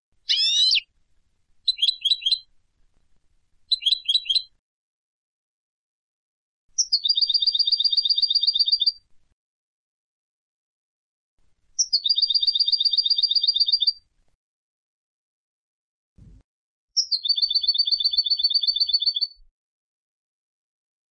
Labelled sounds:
European Goldfinch (Carduelis carduelis)
- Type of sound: song